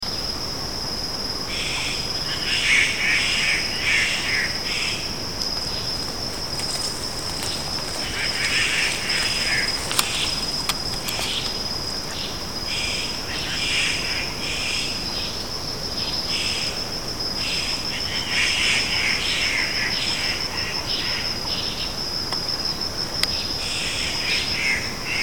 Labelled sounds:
Collared Treepie (Dendrocitta frontalis)
- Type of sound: call
- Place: Namdapha National Park, Changlang District, Arunachal Pradesh, India
- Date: 1998-01-02
- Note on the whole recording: Certainty: 90%. possible misID